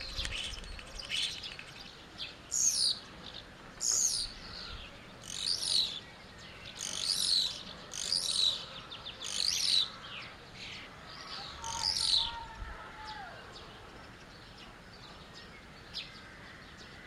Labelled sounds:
Common Starling (Sturnus vulgaris)
- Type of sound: song